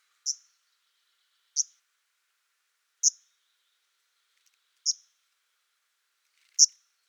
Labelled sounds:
Arctic Warbler (Phylloscopus borealis)
- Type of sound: call
- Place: Kabansky District, Buryatia, Russian Federation
- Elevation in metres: 440
- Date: 2019-06-26 05:00